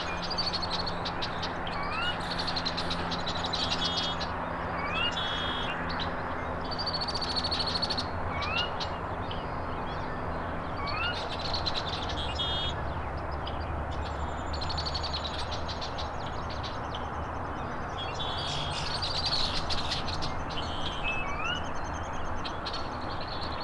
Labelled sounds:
Sora (Porzana carolina)
- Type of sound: Recorded on a Marantz PMD661 recorder using a Sennheiser ME66 microphone. playback-used:no